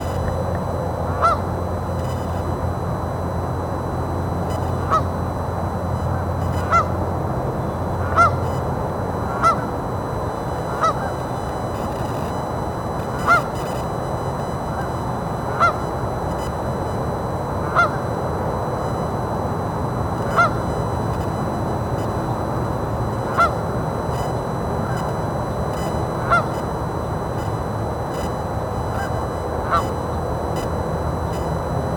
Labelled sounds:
Canada Goose (Branta canadensis)
- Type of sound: call
- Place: Ernest Oros Nature Preserve, Avenel, New Jersey, United States
- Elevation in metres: 0
- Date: 2020-12-12 07:00
- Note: Freshwater Pond